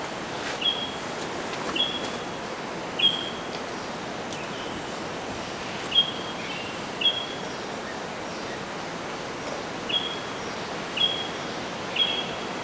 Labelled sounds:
Olive Sunbird (Cyanomitra olivacea)
- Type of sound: call